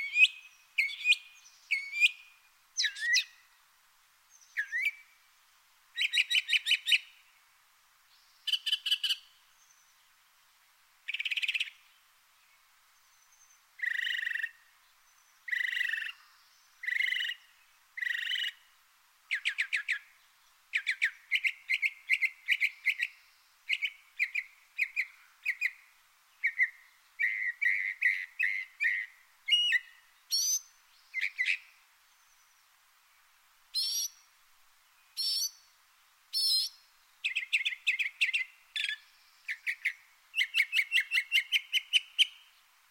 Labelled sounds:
Northern Mockingbird (Mimus polyglottos)
- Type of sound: song